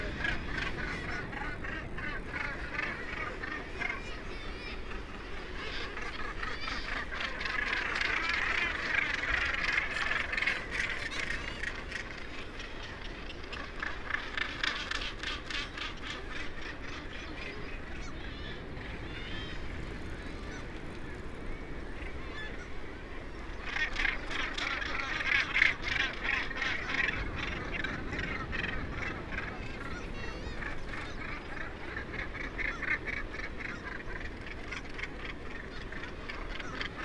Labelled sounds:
Northern Gannet (Morus bassanus)
- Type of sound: call, flight call
- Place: Bempton, East Riding of Yorkshire, England, United Kingdom
- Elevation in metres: 50
- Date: 2016-04-10 07:51
- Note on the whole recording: Gannet calls soundscape ... RSPB Bempton Cliffs ... Staple Newk viewing platform ... not filtered ... parabolic ... background noise